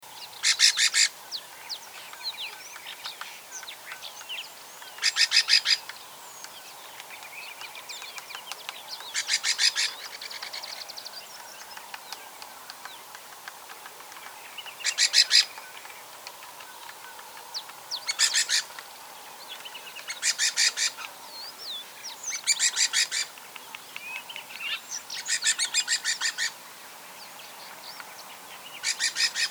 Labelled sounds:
Cardinal Woodpecker (Dendropicos fuscescens)
- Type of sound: call
- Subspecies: intermedius
- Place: Polokwane Game Reserve, Polokwane, Limpopo, South Africa
- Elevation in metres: 1300
- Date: 2019-10-30 05:43